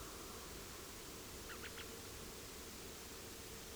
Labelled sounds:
Ring Ouzel (Turdus torquatus)
- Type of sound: nocturnal flight call
- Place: Guerfand, Saône-et-Loire, Bourgogne-Franche-Comté, France
- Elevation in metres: 200
- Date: 2020-10-13 04:00